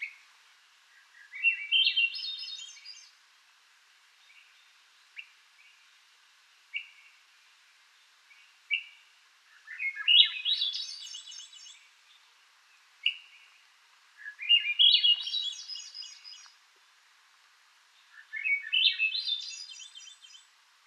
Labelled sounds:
Swainson's Thrush (Catharus ustulatus)